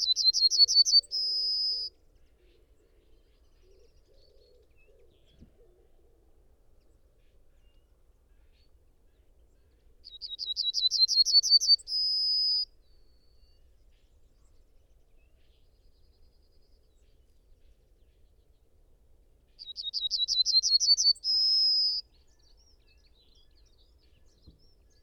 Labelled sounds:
Yellowhammer (Emberiza citrinella)
- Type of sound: song